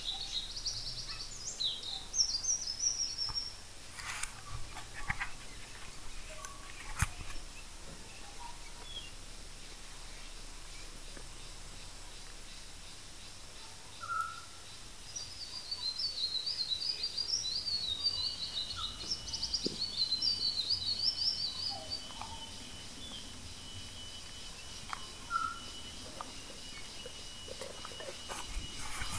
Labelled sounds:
Verditer Flycatcher (Eumyias thalassinus)
- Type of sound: song
- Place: Fraser's Hill, Pahang, Malaysia
- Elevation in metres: 1300
- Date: 2018-06-09 07:30